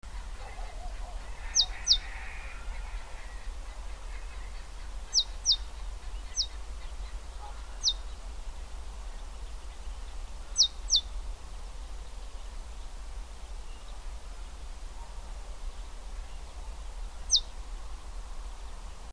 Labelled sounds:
Great Tit (Parus major)
- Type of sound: call
- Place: espartinas, sevilla, andalucía, Spain
- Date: 2017-01-20